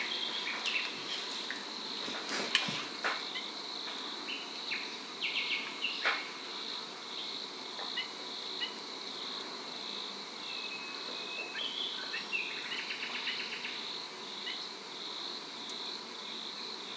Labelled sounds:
Black-winged Stilt (Himantopus himantopus)
- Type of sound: nocturnal flight call
- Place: Dosolo (near Villastrada), Provincia di Mantova, Lombardia, Italy
- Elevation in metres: 20
- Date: 2020-05-19 23:54